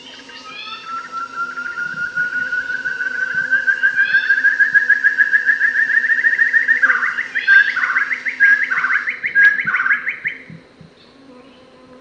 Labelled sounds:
Ferruginous Partridge (Caloperdix oculeus)
- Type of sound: song
- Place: Kaeng Krachan National Park, Ban Krang, KM 15-18, Phetchaburi, Thailand
- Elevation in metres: 320
- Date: 2015-03-12 15:30